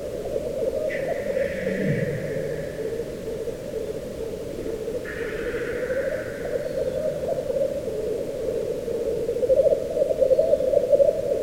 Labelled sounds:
Black Grouse (Lyrurus tetrix)
- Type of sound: song